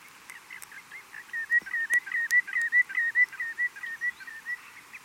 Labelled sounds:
Common Greenshank (Tringa nebularia)
- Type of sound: song
- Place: Aursfjorbotn, Målselv, Troms, Norway
- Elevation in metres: 0
- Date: 2014-05-14 08:30